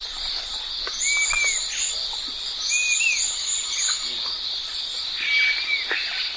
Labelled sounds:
Yellow-crowned Tyrannulet (Tyrannulus elatus)
- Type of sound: song
- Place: Lago Lindo, San Martin, Peru
- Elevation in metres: 650
- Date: 2014-05-21 08:30